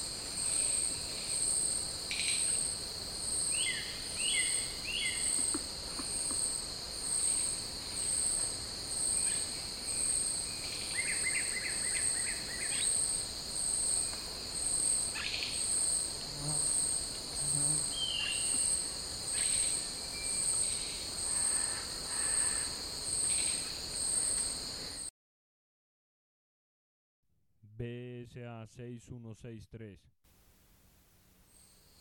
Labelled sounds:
Lawrence's Thrush (Turdus lawrencii)